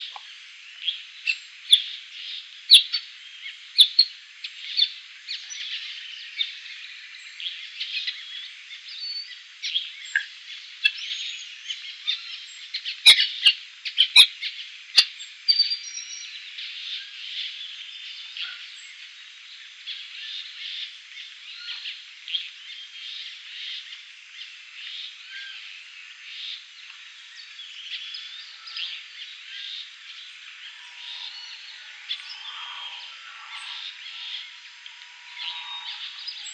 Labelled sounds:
Pied Water Tyrant (Fluvicola pica)
- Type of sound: call
- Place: La Poudrière, Cayenne, French Guiana
- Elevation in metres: 0
- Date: 2018-04-28 09:00